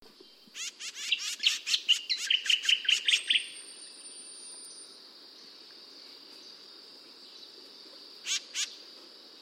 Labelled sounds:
White-breasted Woodswallow (Artamus leucorynchus)
- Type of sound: call
- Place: Alor Selatan, Kabupaten Alor, Nusa Tenggara Timur, Indonesia
- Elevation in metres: 1100
- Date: 2017-06-18 08:00